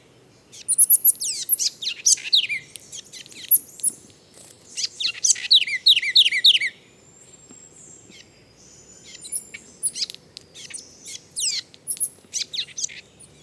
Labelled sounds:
House Wren (Troglodytes aedon)
- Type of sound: song
- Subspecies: musculus
- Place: Parque da Cidade, Rio de Janeiro, Brazil
- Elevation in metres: 140
- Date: 2022-08-08 8:00